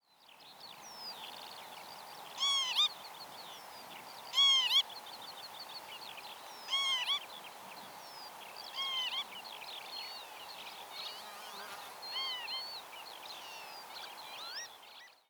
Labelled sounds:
Northern Lapwing (Vanellus vanellus)
- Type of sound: flight call
- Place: Piirumi, Häädemeeste Parish, Pärnu maakond, Estonia
- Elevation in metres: 0
- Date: 2023-05-12 08:30